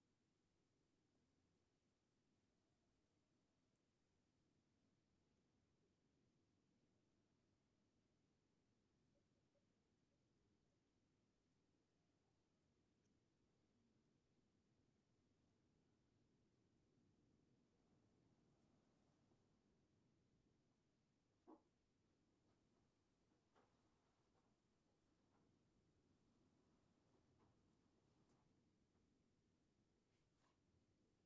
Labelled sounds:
Tosevsk's Plump Bush-cricket (Isophya tosevski)
- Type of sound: calling song